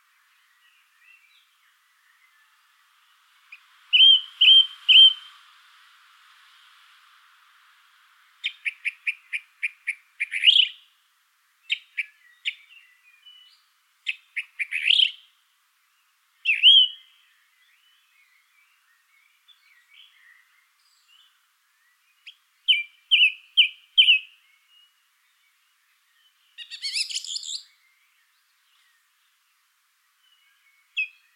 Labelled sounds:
Song Thrush (Turdus philomelos)
- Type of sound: song